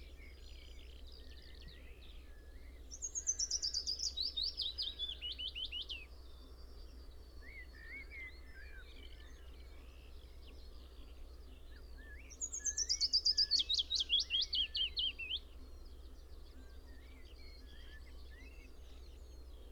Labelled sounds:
Willow Warbler (Phylloscopus trochilus)
- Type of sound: song